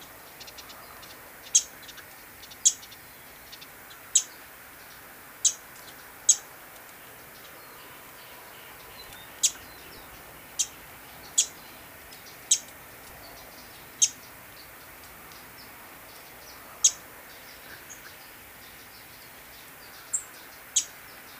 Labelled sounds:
Wilson's Warbler (Cardellina pusilla)
- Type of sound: call